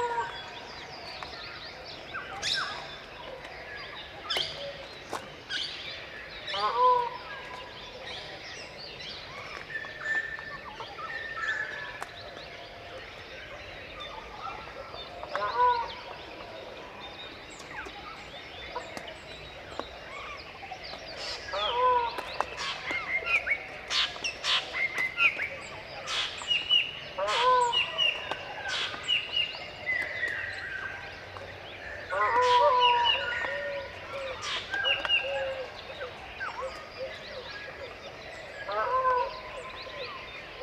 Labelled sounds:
Indian Peafowl (Pavo cristatus)
- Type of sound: alarm call